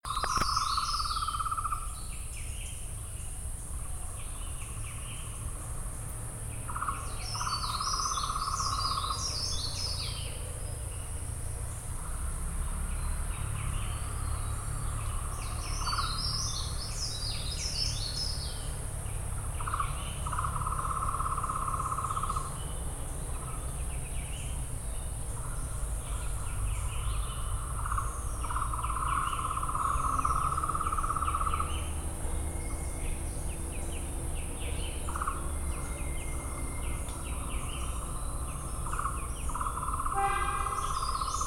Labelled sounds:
Flame-fronted Barbet (Psilopogon armillaris)
- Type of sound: song
- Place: ijen east java, Indonesia
- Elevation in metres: 1400
- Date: 2018-10-22 07:30